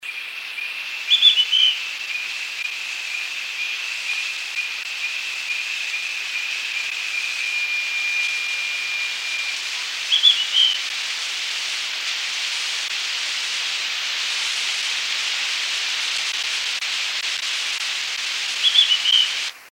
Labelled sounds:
Tiny Tyrant-Manakin (Tyranneutes virescens)
- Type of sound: song
- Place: Presidente Figueiredo. Caverna Maruaga, Brazil
- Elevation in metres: 160
- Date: 2002-10-07 12:00